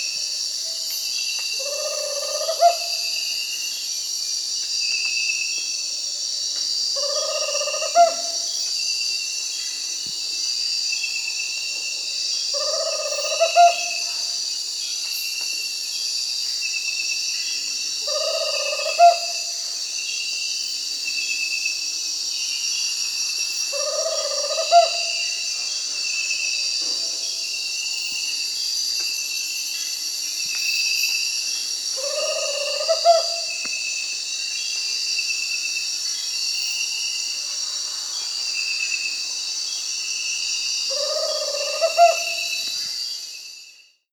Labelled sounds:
Tropical Screech Owl (Megascops choliba)
- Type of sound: song
- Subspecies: cruciger
- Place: Sani Lodge, Sucumbíos, Ecuador
- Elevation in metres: 240
- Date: 2019-05-18 05:30